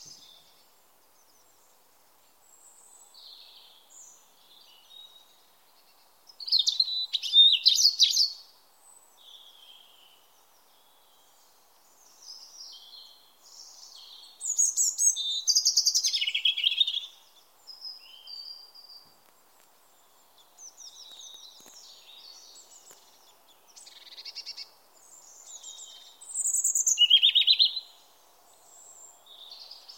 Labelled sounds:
European Robin (Erithacus rubecula)
- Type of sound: song